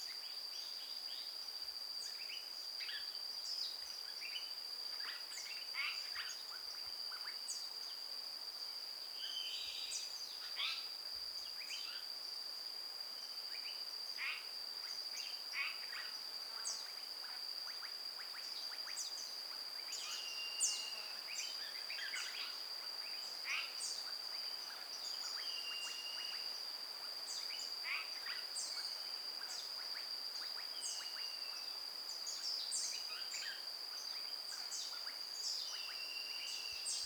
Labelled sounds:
Japanese Paradise Flycatcher (Terpsiphone atrocaudata)
- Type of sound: call